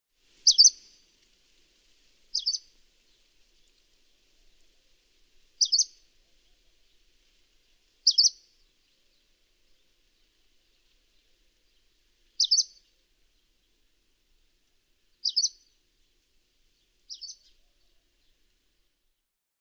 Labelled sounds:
Hume's Leaf Warbler (Phylloscopus humei)
- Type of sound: call
- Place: Dhofar Governorate, Oman
- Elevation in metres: 160
- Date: 2023-01-22 17:00